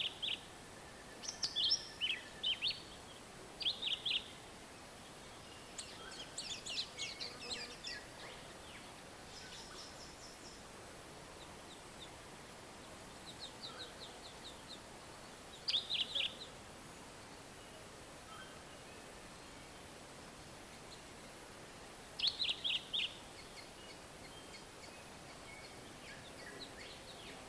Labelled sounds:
Lemon-bellied Flyrobin (Microeca flavigaster)